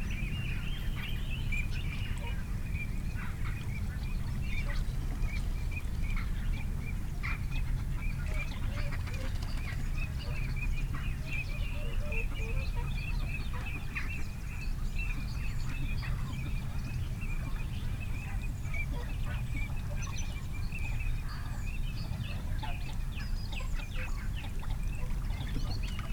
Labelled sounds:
Song Thrush (Turdus philomelos)
- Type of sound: song